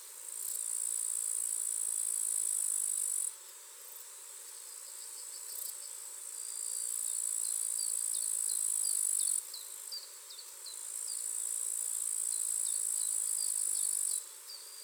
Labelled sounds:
Common Chiffchaff (Phylloscopus collybita)